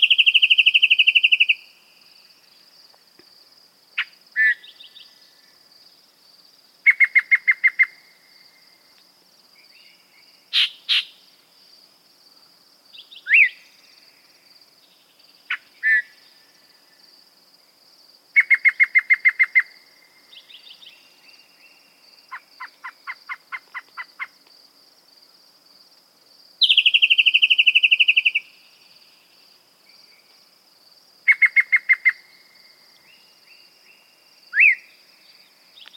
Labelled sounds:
Yellow-breasted Chat (Icteria virens)
- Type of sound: song